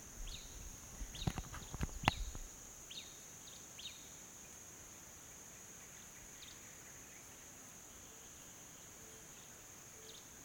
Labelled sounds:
Least Honeyguide (Indicator exilis)
- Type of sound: song
- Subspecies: pachyrhynchus
- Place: Semuliki Forest NP, Uganda
- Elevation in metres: 700
- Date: 2023-07-04 12:30